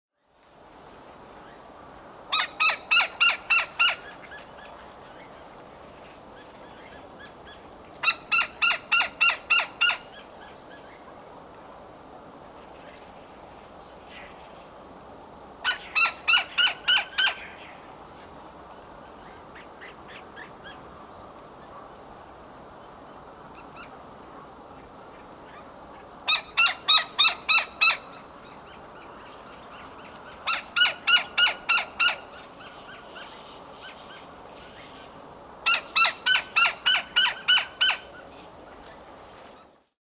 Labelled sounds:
Gila Woodpecker (Melanerpes uropygialis)
- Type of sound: call
- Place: Saguaro National Park (near Tucson), Pima County, Arizona, United States
- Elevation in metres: 850
- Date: 2016-12-25 08:15